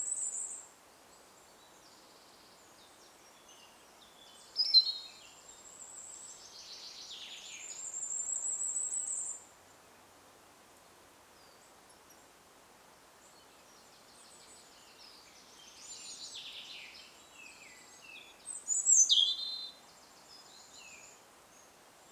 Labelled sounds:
European Robin (Erithacus rubecula)
- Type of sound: song